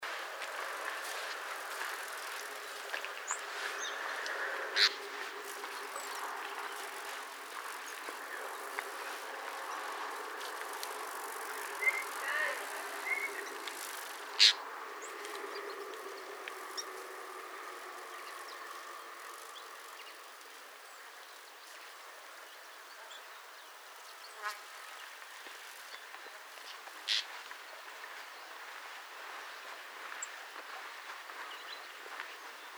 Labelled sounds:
Bearded Mountaineer (Oreonympha nobilis)
- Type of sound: call
- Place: Lagunas de Huacarpay, Cusco, Peru
- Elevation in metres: 2800
- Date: 2011-11-12 10:25
- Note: Natural calls from bird feeding on Nicotiana shrubs at roadside in arid scrub. Wings audible. Appeared to be male